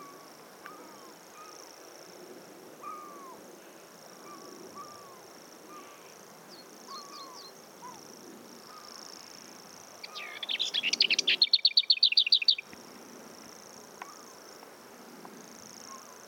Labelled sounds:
Lesser Whitethroat (Curruca curruca)
- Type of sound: song